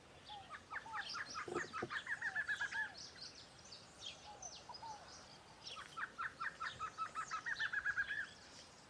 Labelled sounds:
Barred Antshrike (Thamnophilus doliatus)
- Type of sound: song
- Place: Lixão de Firminópolis, State of Goiás, Brazil
- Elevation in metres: 700
- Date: 2024-02-12 7:13